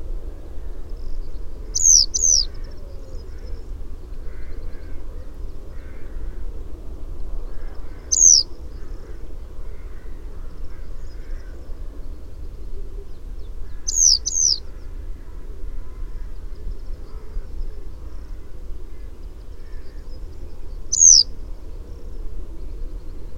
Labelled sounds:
Western Yellow Wagtail (Motacilla flava)
- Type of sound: call